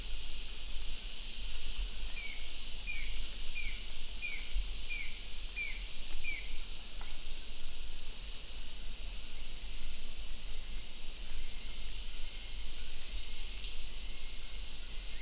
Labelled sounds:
Yellow-throated Antwren (Myrmotherula ambigua)
- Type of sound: song
- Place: Tarapacá, Amazonas Department. Campamento Doña Flor, Colombia
- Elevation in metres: 90
- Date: 2019-11-13 09:00